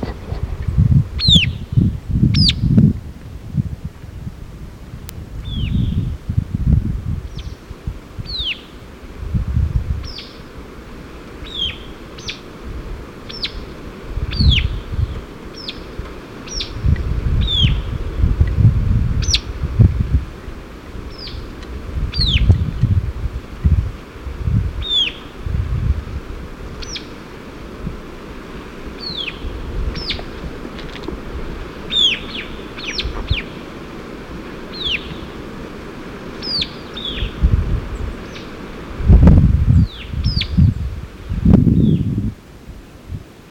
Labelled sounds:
White-capped Tanager (Sericossypha albocristata)